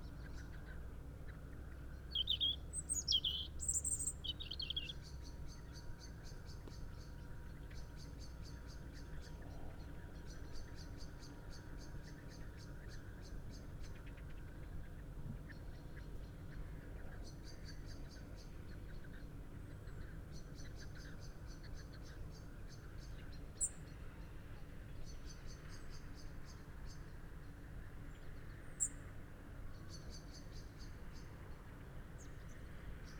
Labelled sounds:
European Robin (Erithacus rubecula)
- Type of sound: song